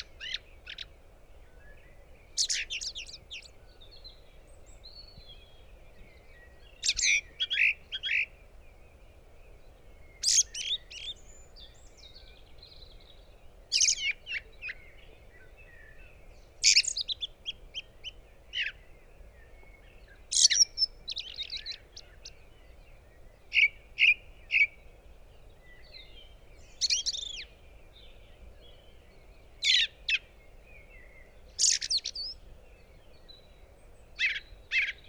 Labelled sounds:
Ring Ouzel (Turdus torquatus)
- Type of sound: song